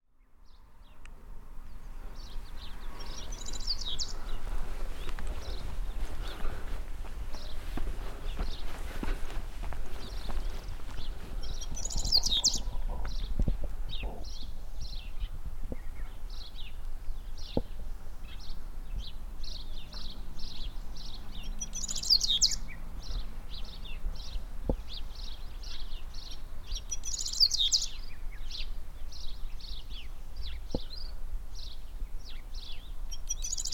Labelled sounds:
Cinnamon-breasted Bunting (Emberiza tahapisi)
- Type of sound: song
- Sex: male
- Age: adult
- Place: Wadi Dahna, Saudi Arabia
- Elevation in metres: 2300
- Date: 2022-03-30 07:30
- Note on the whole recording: Song of male given from roadside shrub